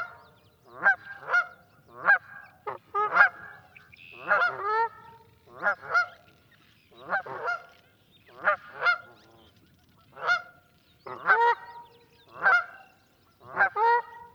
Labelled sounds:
Canada Goose (Branta canadensis)
- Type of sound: call